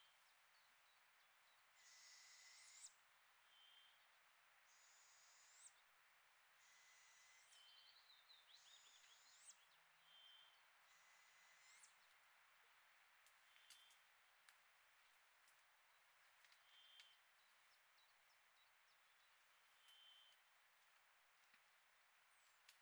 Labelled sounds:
Northern Hawk-Owl (Surnia ulula)